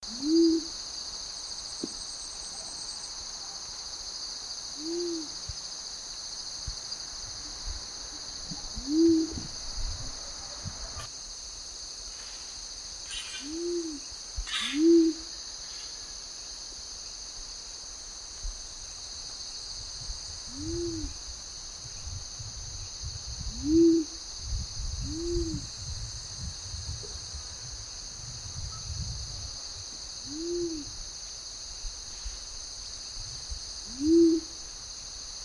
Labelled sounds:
Flame-breasted Fruit Dove (Ptilinopus marchei)
- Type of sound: song
- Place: Real, Quezon, Calabarzon, Philippines
- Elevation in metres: 750
- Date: 2018-11-15 08:30
- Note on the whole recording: A pair calling each other for the longest of times